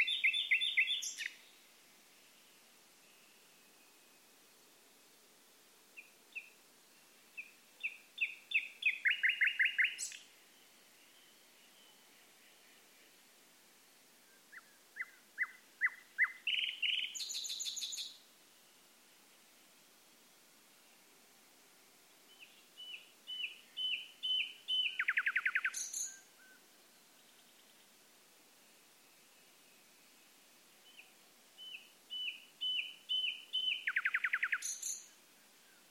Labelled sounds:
Common Nightingale (Luscinia megarhynchos)
- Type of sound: song